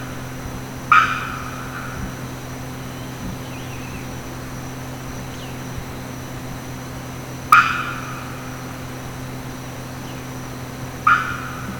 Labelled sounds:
Bearded Bellbird (Procnias averano)
- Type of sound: lekking
- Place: Asa Wright Nature Center, Trinidad & Tobago
- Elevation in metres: 500
- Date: 1989-07-17